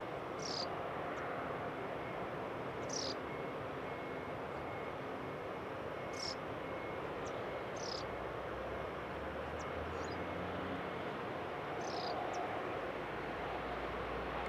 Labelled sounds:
Graceful Prinia (Prinia gracilis)
- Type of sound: call
- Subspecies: hufufae
- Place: Askar Signal Terminus (near Askar), Al-Muḥāfaẓat al-Janūbīyah, Bahrain
- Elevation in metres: 0
- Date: 2022-01-07 12:00